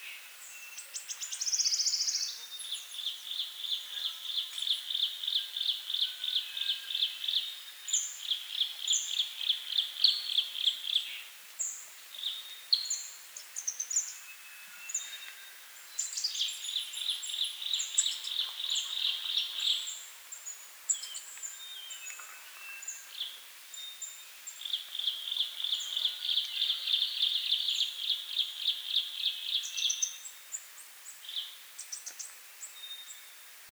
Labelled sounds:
Buff-throated Apalis (Apalis rufogularis)
- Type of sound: song